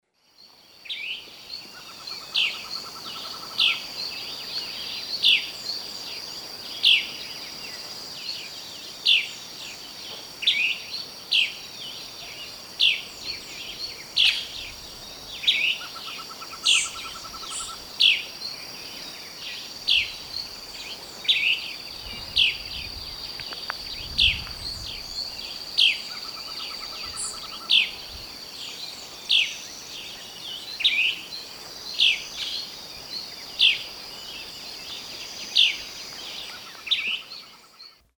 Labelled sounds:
Pacific Elaenia (Myiopagis subplacens)
- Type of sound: dawn song
- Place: Loja: Macará-Zapotillo road, Ecuador
- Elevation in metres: 600